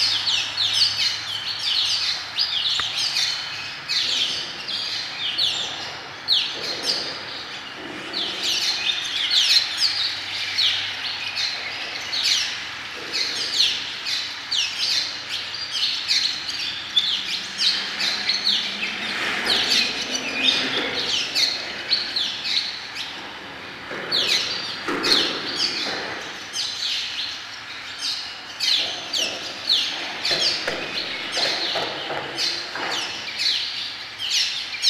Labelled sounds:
Cave Swallow (Petrochelidon fulva)